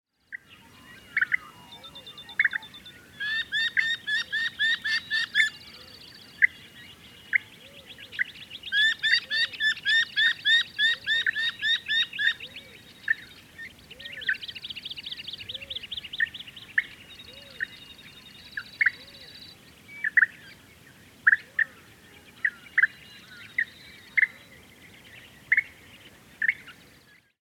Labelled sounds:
Singing Honeyeater (Gavicalis virescens)
- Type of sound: call
- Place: Paroo Darling National Park, New South Wales, Australia
- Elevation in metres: 120
- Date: 2020-08-30 06:00
- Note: Two call types